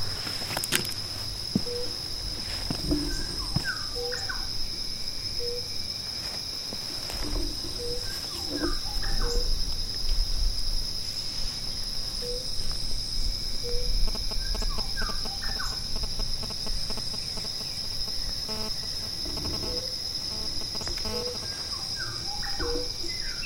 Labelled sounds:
Black-bellied Wren (Pheugopedius fasciatoventris)
- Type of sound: song